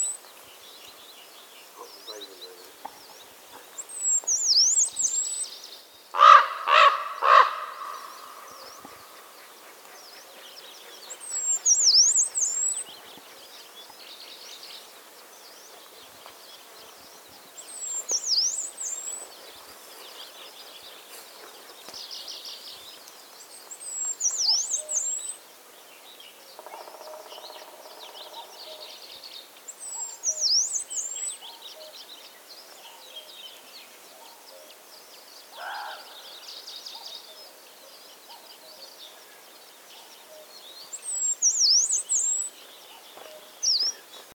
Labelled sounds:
Yellow-browed Warbler (Phylloscopus inornatus)
- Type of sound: song